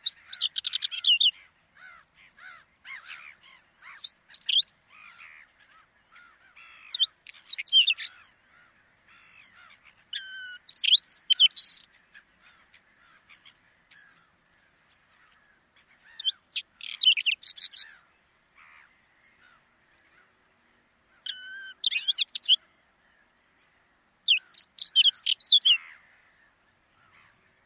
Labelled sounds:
Whinchat (Saxicola rubetra)